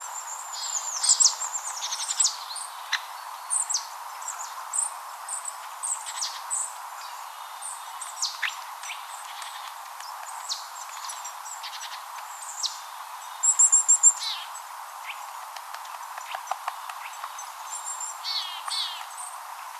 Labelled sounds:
Marsh Tit (Poecile palustris)
- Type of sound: call
- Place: Augsburg, Lech km 47, 0--km 50, 4, Germany
- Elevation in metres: 500
- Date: 2014-01-16 09:30
- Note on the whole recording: in mixed forest, at path of riverside "Lech" -- Poecile palustris, call from 0:00-0:12 -- Poecile montanus, at 0:01, 0:14, 0:18, 0:49, 0:58